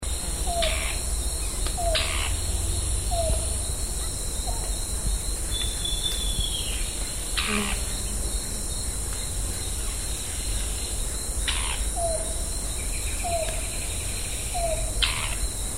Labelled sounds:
Buff-throated Foliage-gleaner (Automolus ochrolaemus)
- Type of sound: alarm call
- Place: Hotel El Puente, Villa Tunari, Cochabamba, Bolivia
- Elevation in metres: 350
- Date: 1994-03-19 8:30